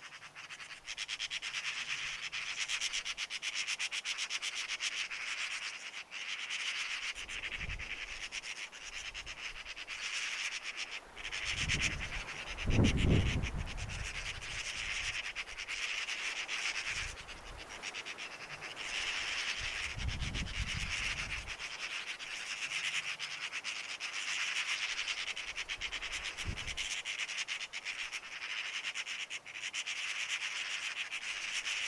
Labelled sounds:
Eurasian Magpie (Pica pica)
- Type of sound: call